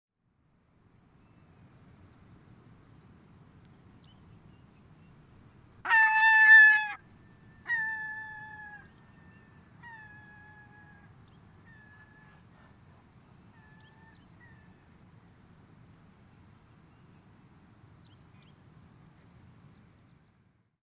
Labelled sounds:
Red-throated Loon (Gavia stellata)
- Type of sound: flight call
- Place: Risoyhamn, Norway
- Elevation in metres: 0
- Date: 2007-05-01 4:30